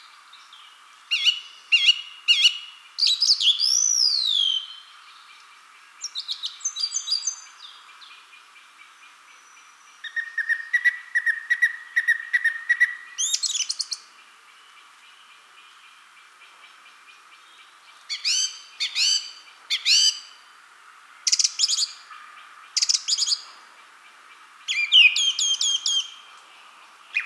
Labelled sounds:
Song Thrush (Turdus philomelos)
- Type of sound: song